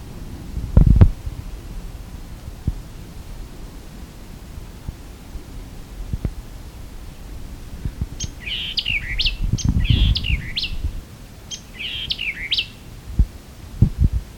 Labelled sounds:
White-eyed Vireo (Vireo griseus)
- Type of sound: song